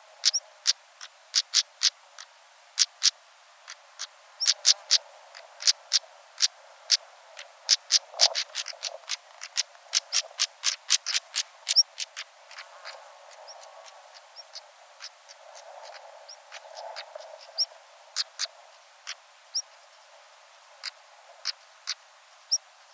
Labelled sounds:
European Stonechat (Saxicola rubicola)